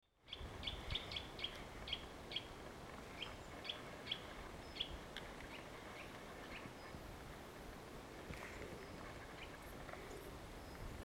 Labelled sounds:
Eurasian Nuthatch (Sitta europaea)
- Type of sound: call
- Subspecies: caesia
- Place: Alcalatén (near Vistabella del Maestrat), Castelló, Comunidad Valenciana, Spain
- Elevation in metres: 1500
- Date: 2019-09-21 12:00